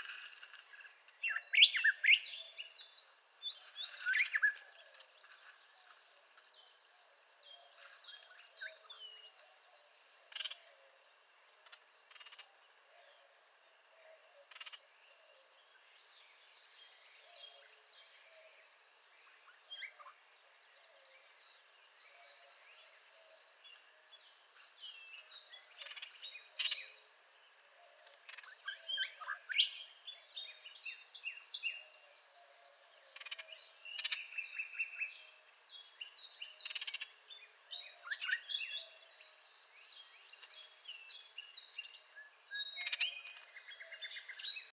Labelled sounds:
Streak-backed Oriole (Icterus pustulatus)
- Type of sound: call